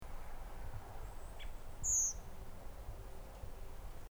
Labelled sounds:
Redwing (Turdus iliacus)
- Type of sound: call
- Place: Weisdale, Shetland Islands, Scotland, United Kingdom
- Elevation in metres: 50
- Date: 2020-10-16 09:30
- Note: Call from migrant in trees at edge of plantation